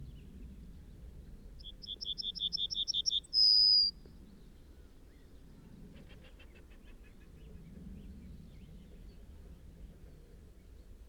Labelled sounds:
Yellowhammer (Emberiza citrinella)
- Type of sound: song
- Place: Ryedale District (near Helperthorpe), North Yorkshire, England, United Kingdom
- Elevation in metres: 80
- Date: 2015-06-15 06:36